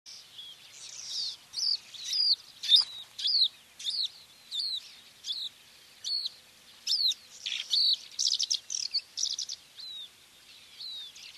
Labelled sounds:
Mediterranean Short-toed Lark (Alaudala rufescens)
- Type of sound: song
- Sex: male
- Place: el planerón, belchite, zaragoza, aragón, Spain
- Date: 2017-04-25